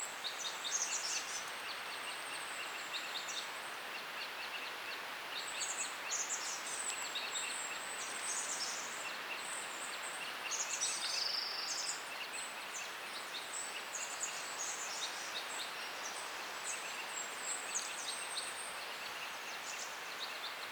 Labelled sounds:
Red Crossbill (Loxia curvirostra)
- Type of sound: alarm call, flight call
- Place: Cape Blanco Campground, Curry County, Oregon, United States
- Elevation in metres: 40
- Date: 2015-06-23 09:53
- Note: Recorded with Olympus LS-11 using internal mic. Distinctive spectrograph to flight calls; predominate tree species Sitka Spruce